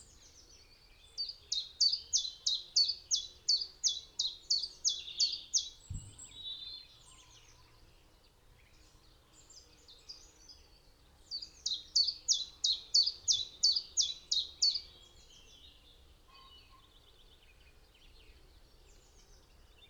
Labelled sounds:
Common Chiffchaff (Phylloscopus collybita)
- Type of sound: song